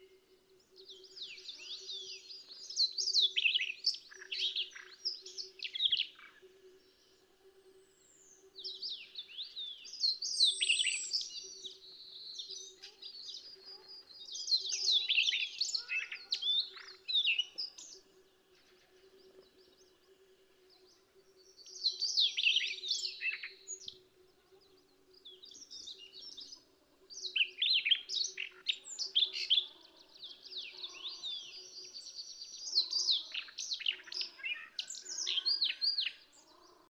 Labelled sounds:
Siberian Rubythroat (Calliope calliope)
- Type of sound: song